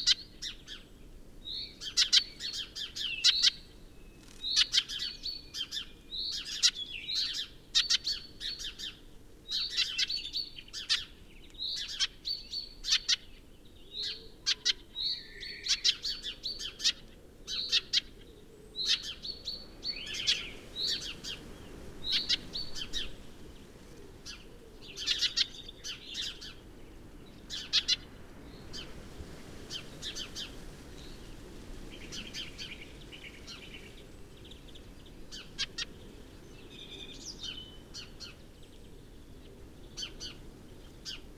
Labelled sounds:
Eurasian Tree Sparrow (Passer montanus)
- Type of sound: call